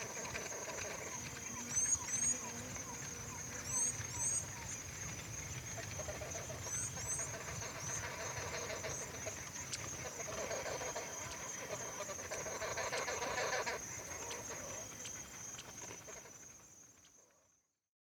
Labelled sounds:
Arrow-marked Babbler (Turdoides jardineii)
- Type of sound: call